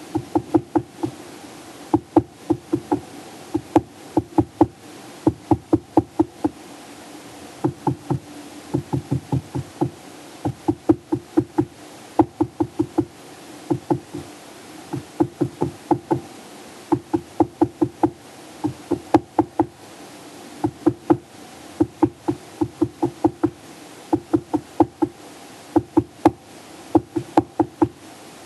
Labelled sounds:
Black Woodpecker (Dryocopus martius)
- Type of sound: drumming